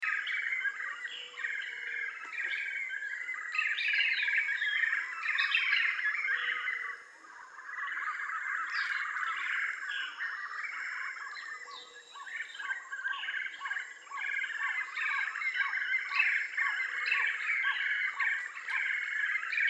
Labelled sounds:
Black-fronted Nunbird (Monasa nigrifrons)
- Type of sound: call, duet
- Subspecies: canescens
- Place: RN Chuchini, Beni Department, Bolivia
- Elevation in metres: 150
- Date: 2021-11-10 08:07